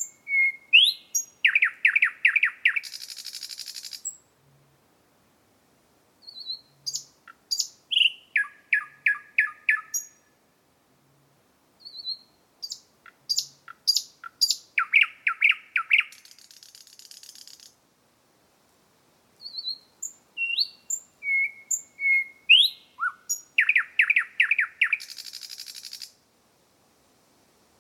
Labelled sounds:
Thrush Nightingale (Luscinia luscinia)
- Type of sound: song